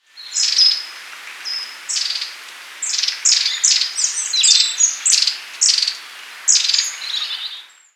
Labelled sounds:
Long-tailed Tit (Aegithalos caudatus)
- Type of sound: call
- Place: Serranía de Ronda (near Parauta), Málaga, Andalucía, Spain
- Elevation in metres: 1200
- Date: 2016-03-24 09:00